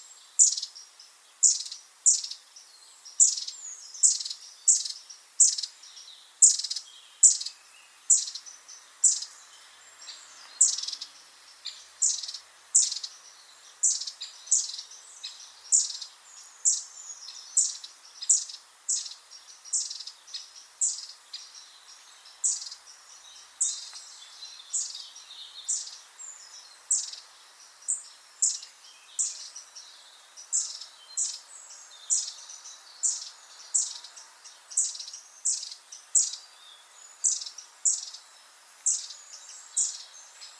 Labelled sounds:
Long-tailed Tit (Aegithalos caudatus)
- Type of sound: call